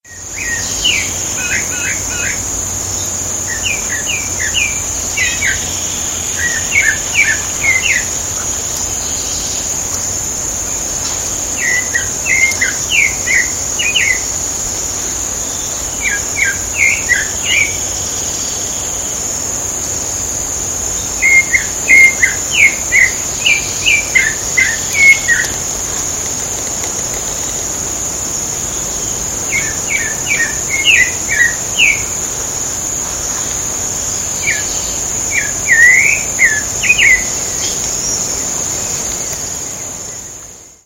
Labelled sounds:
Pale-breasted Thrush (Turdus leucomelas)
- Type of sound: song
- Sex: male
- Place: Comandatuba Island, Una, Bahia, Brazil
- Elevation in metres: 0
- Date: 2013-01-30 09:00